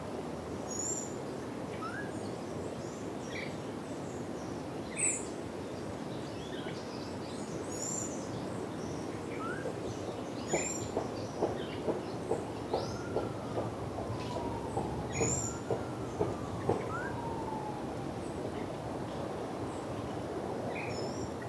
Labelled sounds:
Black-backed Tanager (Stilpnia peruviana)
- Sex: female
- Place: Rio de Janeiro, Rio de Janeiro, Rio de Janeiro, Brazil
- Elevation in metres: 10
- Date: 2021-08-19 11:40